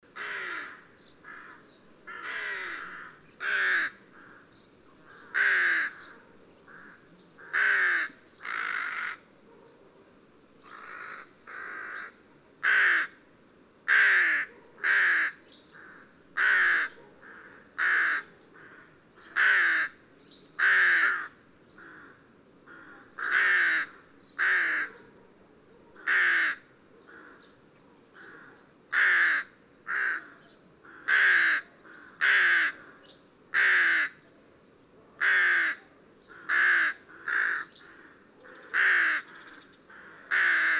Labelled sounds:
Rook (Corvus frugilegus)
- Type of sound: call
- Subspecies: pastinator
- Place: Ulanbaataar UB Ponds, Mongolia
- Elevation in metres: 1250
- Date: 2013-06-10 12:36